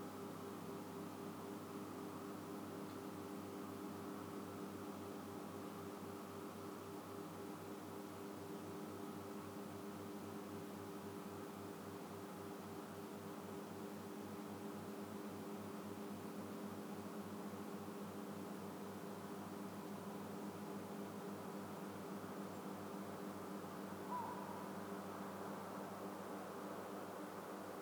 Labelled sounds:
Eurasian Bittern (Botaurus stellaris)
- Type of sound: nocturnal flight call